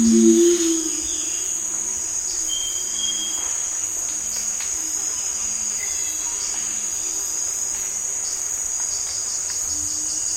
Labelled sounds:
Goliath Coucal (Centropus goliath)